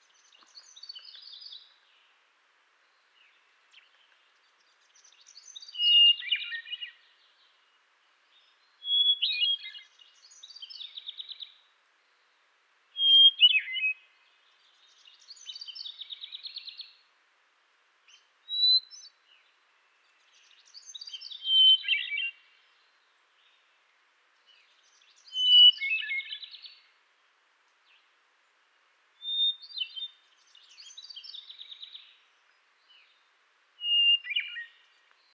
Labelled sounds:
Hermit Thrush (Catharus guttatus)
- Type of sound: song